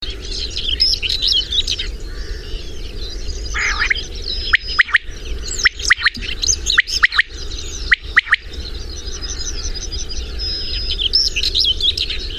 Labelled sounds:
Common Quail (Coturnix coturnix)
- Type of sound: song
- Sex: male
- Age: adult
- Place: Arrondissement de Chalon-sur-Saône (near Saint-Maurice-en-Rivière), Saône-et-Loire, Bourgogne-Franche-Comté, France
- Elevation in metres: 170
- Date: 2021-06-18 05:30